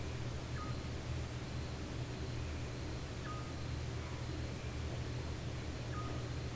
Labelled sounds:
Eurasian Scops Owl (Otus scops)
- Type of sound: call, song
- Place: Saint-Paul-Trois-Châteaux, Drôme, Auvergne-Rhône-Alpes, France
- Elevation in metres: 90
- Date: 2020-04-18 22:32
- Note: I can hear this bird in the evenings mostly during late spring and summer, but I can't identify it. Some help might be great :) Thanks, Greg